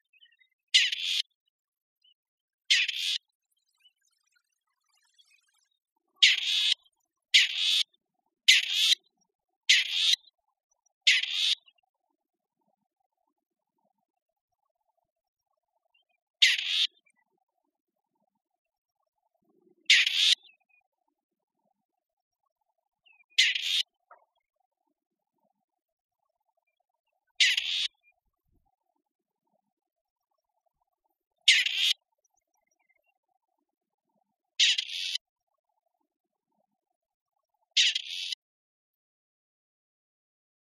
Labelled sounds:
Grey Partridge (Perdix perdix)
- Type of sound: call